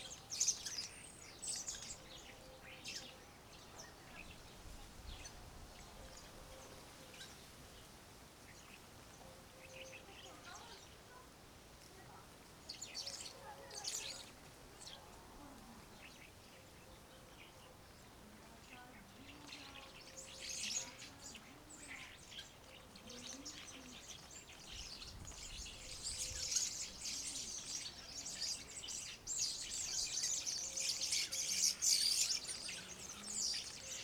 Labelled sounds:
Common Starling (Sturnus vulgaris)
- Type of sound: call